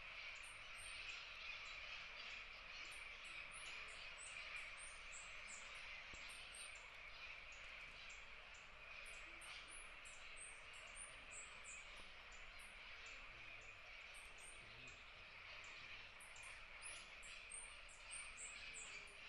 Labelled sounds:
Mitred Parakeet (Psittacara mitratus)
- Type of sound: call